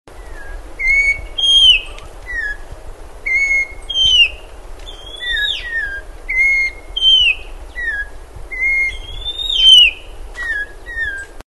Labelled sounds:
Orange-backed Troupial (Icterus croconotus)
- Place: Laguna Capitan, Cuenca Upper Yacare Sur, Dpto Presidente Hayes, Paraguay
- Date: 2007-10-02
- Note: score for repeated series of 7 notes: tu-ti-tu-tu tu-ti